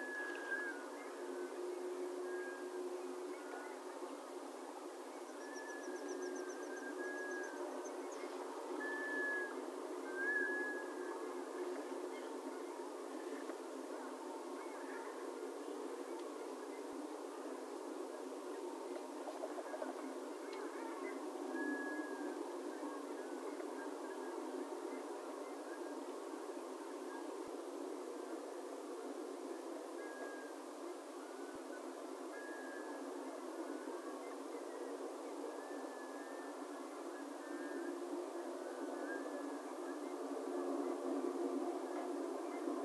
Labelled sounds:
Black Scoter (Melanitta americana)